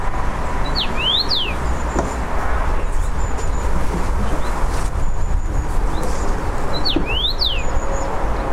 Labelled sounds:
Common Rosefinch (Carpodacus erythrinus)
- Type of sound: song
- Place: Antwerpen, Antwerpen, Vlaams Gewest, Belgium
- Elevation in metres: 0
- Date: 2015-05-31 15:00